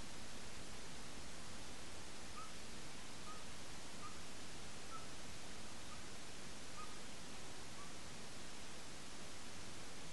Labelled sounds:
Golden Eagle (Aquila chrysaetos)